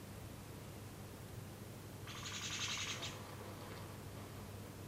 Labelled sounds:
Ring Ouzel (Turdus torquatus)
- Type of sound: alarm call, flight call
- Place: Dalfsen, Pleijendal (near Dalfsen), Dalfsen, Overijssel, Netherlands
- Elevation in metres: 10
- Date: 2019-05-01 02:20